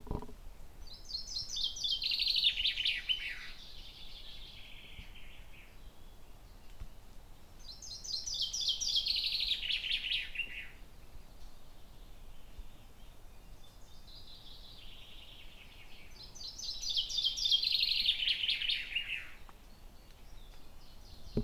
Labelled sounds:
Common Chaffinch (Fringilla coelebs)
- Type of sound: song
- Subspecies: moreletti
- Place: Fojo, Corvo, Açores, Portugal
- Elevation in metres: 240
- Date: 2023-05-25 08:32